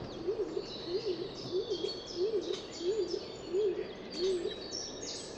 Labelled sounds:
Stock Dove (Columba oenas)
- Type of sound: song
- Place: Ville-d'Avray, Hauts-de-Seine, Île-de-France, France
- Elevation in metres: 130
- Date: 2020-04-04 07:00